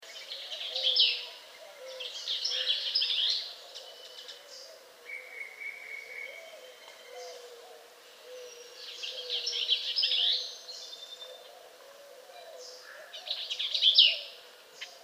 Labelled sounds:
Bell's Vireo (Vireo bellii)
- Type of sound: song
- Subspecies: arizonae
- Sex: male
- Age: adult
- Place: Zona de Restauración Laguna Grande, Baja California, Mexico
- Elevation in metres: 10
- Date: 2021-05-15 09:54
- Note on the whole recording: 10-12 m up in the subcanopy of 15m regenerating cottonwoods; better after 0:51 (sounds like I finally figured out where it was)